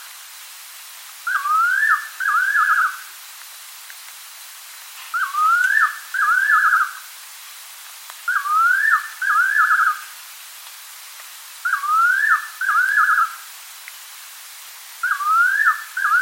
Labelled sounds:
Fiery-necked Nightjar (Caprimulgus pectoralis)
- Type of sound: call
- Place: Grahamstown, Western District, Eastern Cape, South Africa
- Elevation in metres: 600
- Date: 2016-03-14 19:30
- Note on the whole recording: Bird heard calling from a large tree in a suburban garden in the early evening in late summer